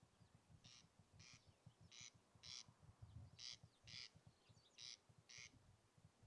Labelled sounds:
Corn Crake (Crex crex)
- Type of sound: song
- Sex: male
- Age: adult
- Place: Soulaire-et-Bourg, Maine-et-Loire, France
- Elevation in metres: 20
- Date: 2020-05-17 17:00